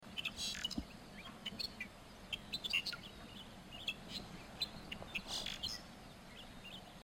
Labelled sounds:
Brown Songlark (Cincloramphus cruralis)
- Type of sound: flight call
- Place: Werribee Treatment Plant, Victoria, Australia
- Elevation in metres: 0
- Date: 2015-11-14 09:00
- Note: A bird calling as it flies over a road